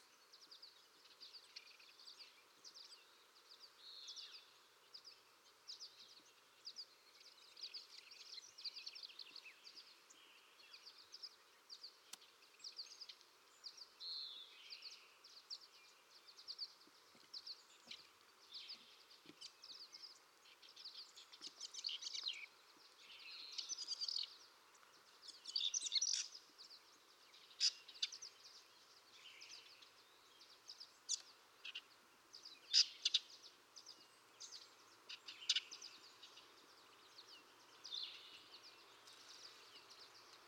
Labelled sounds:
Violet-green Swallow (Tachycineta thalassina)
- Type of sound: call